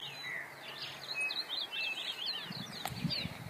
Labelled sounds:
Striped Cuckoo (Tapera naevia)
- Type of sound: call
- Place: Estação Ecológica Mata Preta, Abelardo Luz, Santa Catarina, Brazil
- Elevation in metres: 950
- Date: 2015-12-18 10:00